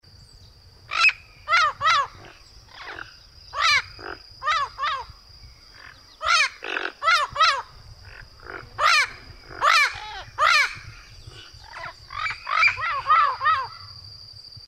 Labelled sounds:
Turquoise-fronted Amazon (Amazona aestiva)
- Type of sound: duet, flight call
- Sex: female, male
- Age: adult
- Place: Patrocínio, Minas Gerais State, Brazil
- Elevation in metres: 950
- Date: 2022-04-01 06:30